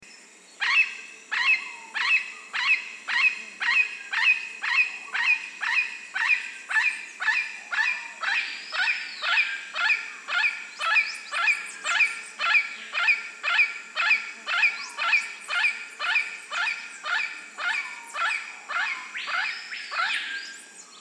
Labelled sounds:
Diademed Amazon (Amazona diadema)
- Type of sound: song
- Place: Ilhas Lago Balbina, Brazil
- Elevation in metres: 40
- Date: 2013-10-21 06:00
- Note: The recording does not have modifications from its original version. The bird was perched in an small island, with a canopy not so high. The sex is unkown